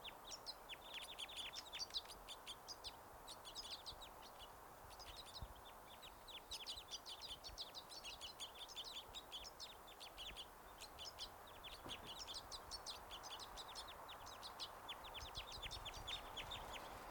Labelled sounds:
Red Crossbill (Loxia curvirostra)